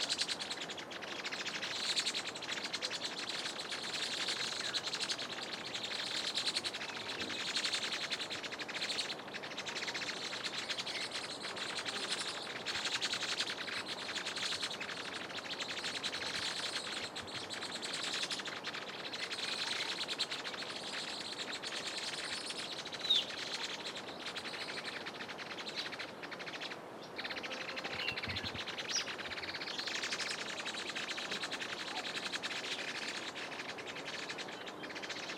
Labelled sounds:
Bronze Mannikin (Spermestes cucullata)
- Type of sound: call